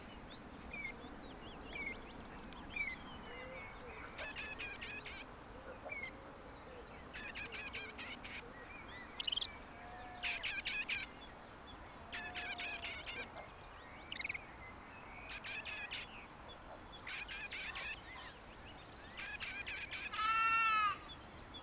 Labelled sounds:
Great Grey Shrike (Lanius excubitor)
- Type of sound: song
- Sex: male
- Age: adult
- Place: Emsworthy, Dartmoor, Devon, England, United Kingdom
- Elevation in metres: 360
- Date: 2019-04-11 07:05
- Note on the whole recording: Recorded on a clear, sunny and warm morning with an Olympus LS-12 and Sennheiser ME66 on a tripod. EQ adjustment used to remove a couple of clicks from a camera shutter and to remove background rumble below 300 Hz. Having looked at photographs that others took of this bird I concluded that it is a male based on dark lores and lack of pale patch at the base of the lower mandible. I also made further recordings of this bird: XC468573 XC468575 XC468577